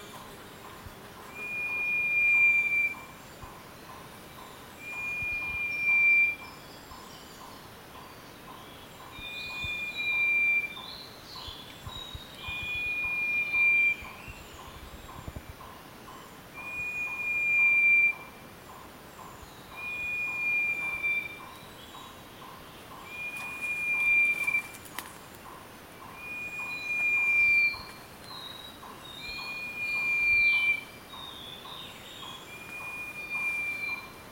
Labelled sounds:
Winifred's Warbler (Scepomycter winifredae)
- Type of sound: song